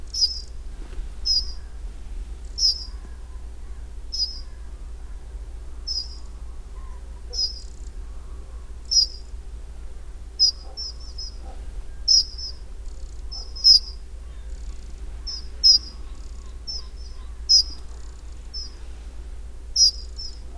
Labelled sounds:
Dunnock (Prunella modularis)
- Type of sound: call
- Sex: male
- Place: Ryedale District (near Helperthorpe), North Yorkshire, England, United Kingdom
- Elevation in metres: 80
- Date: 2012-01-29 07:15
- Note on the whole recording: Dunnock calling ... unfiltered ... parabolic reflector